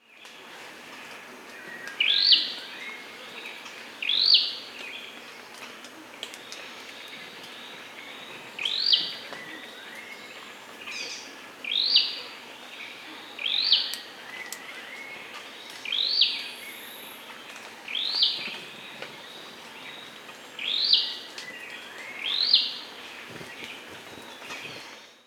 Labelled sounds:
Dark-necked Tailorbird (Orthotomus atrogularis)
- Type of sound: call
- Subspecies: nitidus
- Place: Kaeng Krachan National Park, Ban Krang, KM 15-18, Phetchaburi, Thailand
- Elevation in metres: 320
- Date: 2017-12-11 07:30